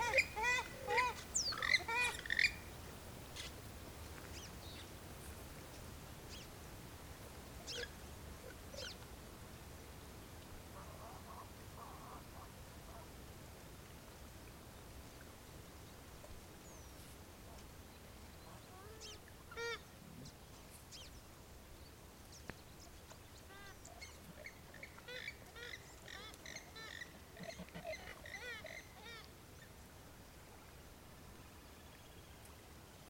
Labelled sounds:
Western Swamphen (Porphyrio porphyrio)
- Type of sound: call